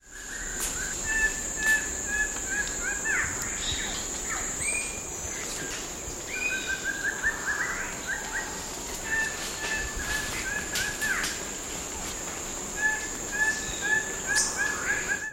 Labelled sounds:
Mouse-colored Antshrike (Thamnophilus murinus)
- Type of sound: song
- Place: Rio Grande forest reserve, Bolívar, Venezuela
- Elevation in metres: 160
- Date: 2015-02-06 00:00